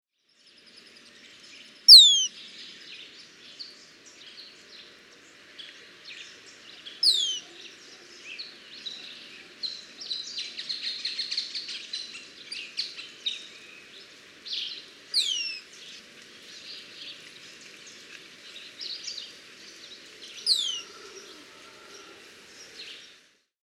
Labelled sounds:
Rose-throated Becard (Pachyramphus aglaiae)
- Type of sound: call
- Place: Guacimo road north of Tarcoles river, Puntarenas, Costa Rica
- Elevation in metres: 10
- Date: 2010-03-24 07:00